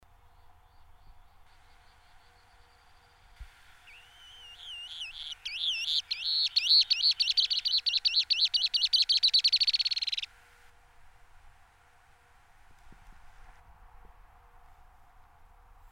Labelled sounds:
Junin Canastero (Asthenes virgata)
- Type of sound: song
- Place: Yauli, Junín, Peru
- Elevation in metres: 4100
- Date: 2011-01-10 14:00